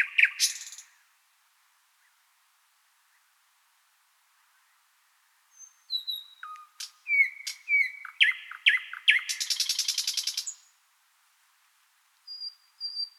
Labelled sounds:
Thrush Nightingale (Luscinia luscinia)
- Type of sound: song